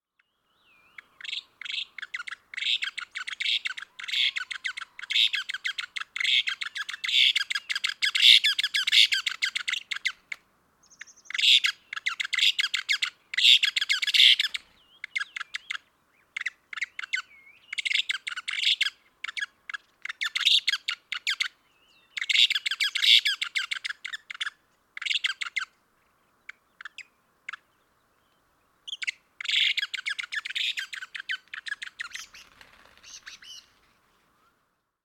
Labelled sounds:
Black-faced Laughingthrush (Trochalopteron affine)
- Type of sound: call
- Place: Rasuwa (near Chandanbari), Bagmati, Central Region, Nepal
- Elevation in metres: 2100
- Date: 2013-03-15 08:00